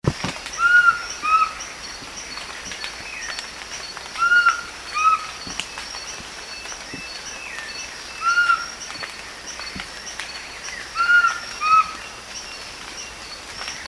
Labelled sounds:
Large-headed Flatbill (Ramphotrigon megacephalum)
- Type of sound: song
- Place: Cristalino Jungle Lodge, Alta Floresta, Mato Grosso, Brazil
- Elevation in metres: 260
- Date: 2018-08-19 06:00
- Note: about 25ft away in terra firme forest